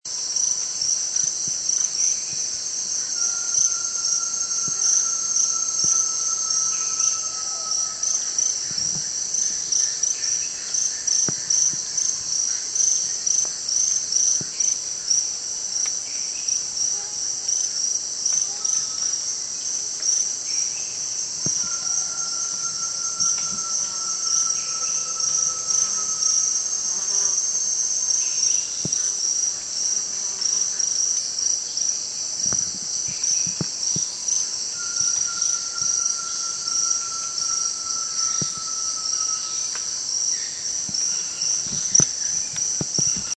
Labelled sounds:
Rusty-belted Tapaculo (Liosceles thoracicus)
- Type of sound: song
- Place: Maues, state of Amazonas, Brazil
- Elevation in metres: 20
- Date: 2009-02-27 07:30